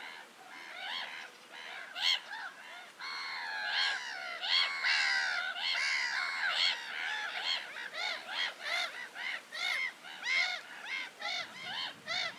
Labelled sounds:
Black-headed Gull (Chroicocephalus ridibundus)